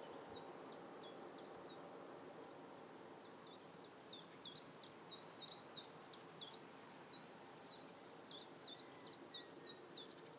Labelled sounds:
Common Chiffchaff (Phylloscopus collybita)
- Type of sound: song